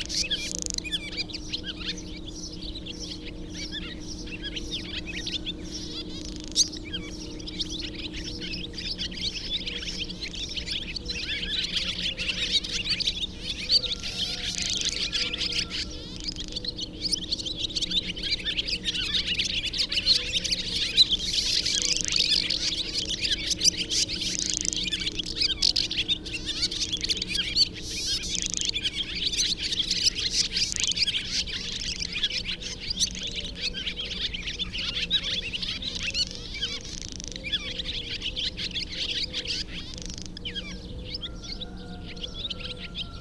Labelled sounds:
Barn Swallow (Hirundo rustica)